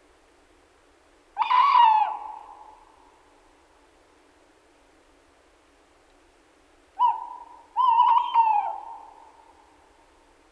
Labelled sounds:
Tawny Owl (Strix aluco)
- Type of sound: song